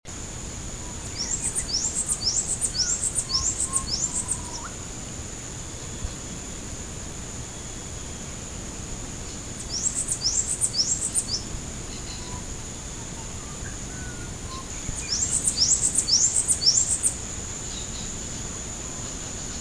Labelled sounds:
Bananaquit (Coereba flaveola)
- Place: SFF Los Colorados, Colombia
- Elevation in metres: 300
- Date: 1996-01-08